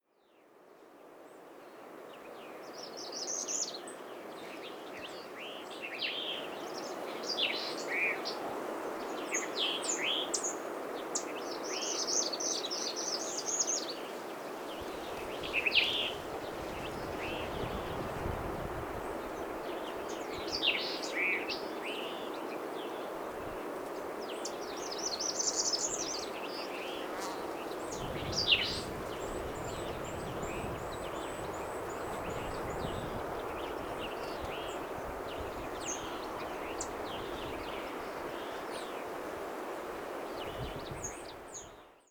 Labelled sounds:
Northern Parula (Setophaga americana)
- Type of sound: call, song
- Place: North Eleuthera, Bahamas
- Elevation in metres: 0
- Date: 2010-04-07 12:00